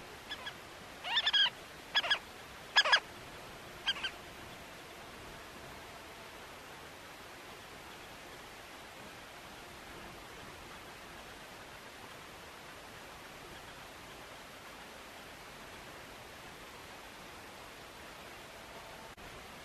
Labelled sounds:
Collared Pratincole (Glareola pratincola)